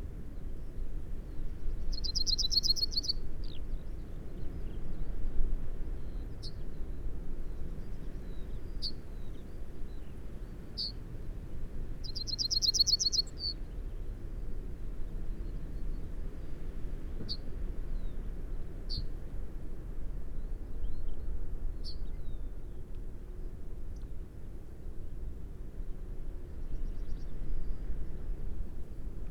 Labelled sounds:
Yellowhammer (Emberiza citrinella)